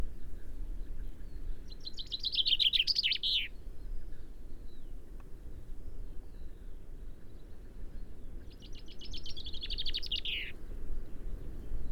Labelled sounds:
Common Chaffinch (Fringilla coelebs)
- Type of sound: song
- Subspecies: coelebs
- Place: Ryedale District (near Helperthorpe), North Yorkshire, England, United Kingdom
- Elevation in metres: 90
- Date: 2019-03-17 06:21